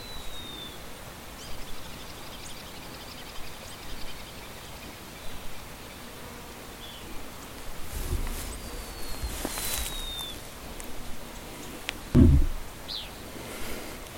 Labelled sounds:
Buff-breasted Mountain Tanager (Dubusia taeniata)
- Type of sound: song